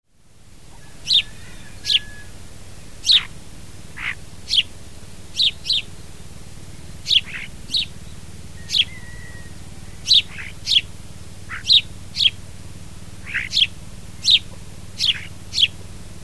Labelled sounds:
Eurasian Tree Sparrow (Passer montanus)
- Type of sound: call
- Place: Tørring Mark, Ry, Skanderborg Municipality, Central Denmark Region, Denmark
- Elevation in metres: 90
- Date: 2003-03-23 09:30